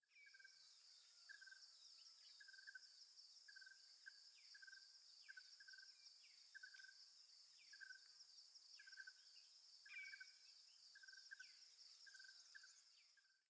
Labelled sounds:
Red-fronted Tinkerbird (Pogoniulus pusillus)
- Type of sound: song
- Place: Masinga (near Mavuria), Masinga, Machakos County, Kenya
- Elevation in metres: 1100
- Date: 2022-05-14 06:00